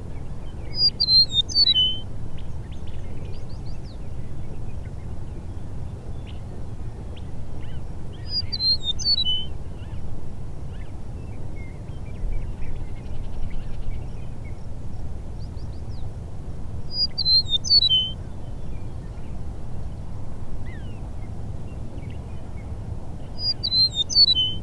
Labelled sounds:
Eastern Meadowlark (Sturnella magna)
- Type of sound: song